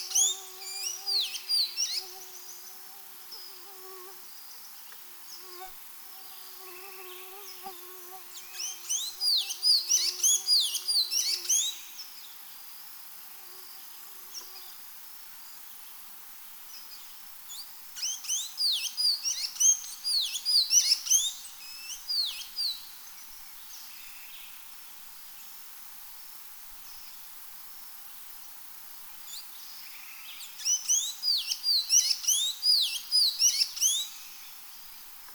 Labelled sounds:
Sayaca Tanager (Thraupis sayaca)
- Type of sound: song